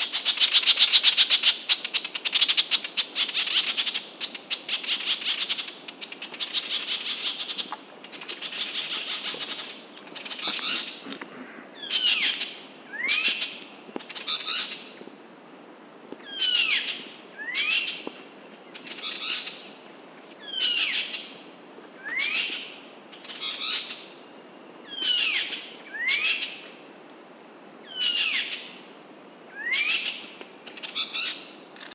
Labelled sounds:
Black-bellied Cuckooshrike (Edolisoma montanum)